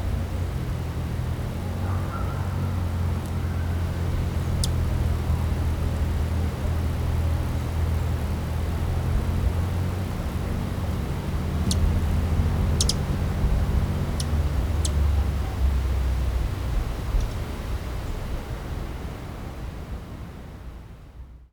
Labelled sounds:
White-eared Hummingbird (Basilinna leucotis)